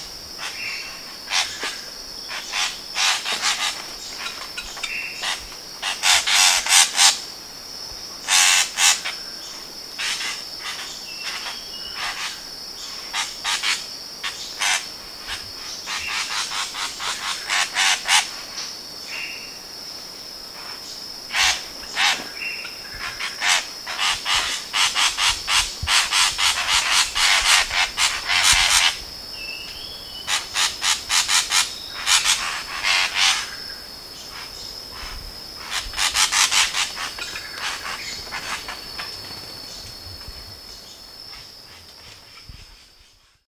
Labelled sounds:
Red-throated Ant Tanager (Habia fuscicauda)
- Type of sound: call